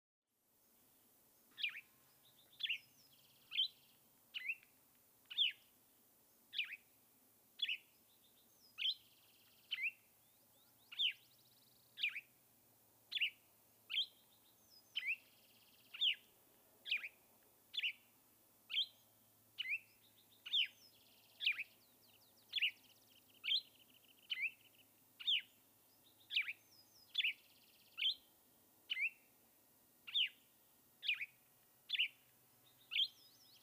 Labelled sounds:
Grey Vireo (Vireo vicinior)
- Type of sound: song
- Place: Sheephead Mt Rd by I-8 rest area, N of Buckman Springs Rd, Cleveland National Forest, San Diego Co, California, United States
- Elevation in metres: 1400
- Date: 2015-04-10 07:44
- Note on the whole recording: moved position over 1/2 dozen times during recording, including within a few meters from me twice, sang a couple times in flight each time it moved